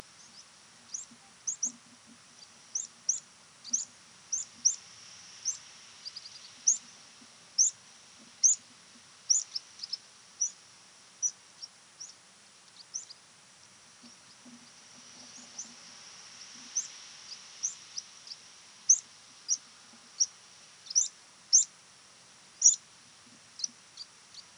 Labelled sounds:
European Rock Pipit (Anthus petrosus)
- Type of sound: flight call
- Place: Île-de-Sein, Finistère, Bretagne, France
- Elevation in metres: 0
- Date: 2021-09-21 09:00